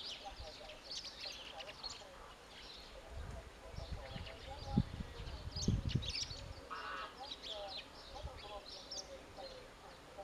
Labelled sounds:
Eurasian Tree Sparrow (Passer montanus)